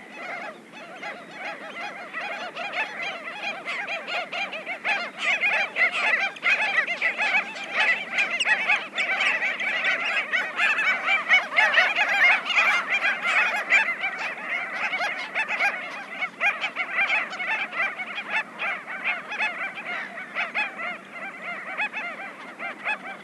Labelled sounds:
White-backed Stilt (Himantopus melanurus)
- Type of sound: flight call